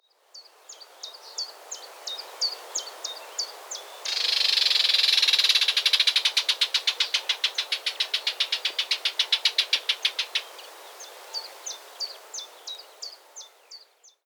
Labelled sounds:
Barred Warbler (Curruca nisoria)
- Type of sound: call
- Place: Polanica-Zdrój, kłodzki, Województwo dolnośląskie, Poland
- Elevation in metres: 380
- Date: 2019-05-04 12:04